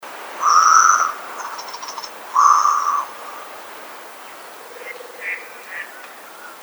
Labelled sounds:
Madagascar Hoopoe (Upupa marginata)
- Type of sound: call
- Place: Andohahela National Park, Mangatsiaka area, Madagascar
- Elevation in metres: 80
- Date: 2012-11-04
- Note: song faintly heard as well at 0:04